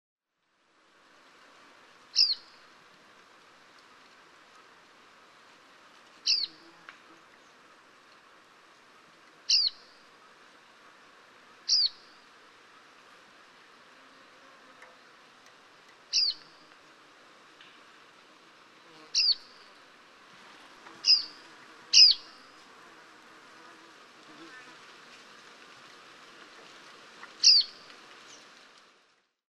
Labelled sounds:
Wood Pipit (Anthus nyassae)
- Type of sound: call
- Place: Kasanka National Park, Northern Province, Zambia
- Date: 2016-09-22 16:00